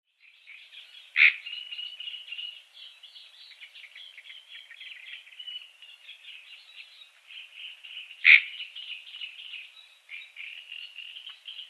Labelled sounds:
Great Reed Warbler (Acrocephalus arundinaceus)
- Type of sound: call, song
- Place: Pūre parish, Tukums Municipality, Latvia
- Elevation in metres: 50
- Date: 2016-05-24 20:50
- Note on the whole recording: Singing starts at 1:50. Recorded from webcam Bittern Tukums district, Pure parish, Latvia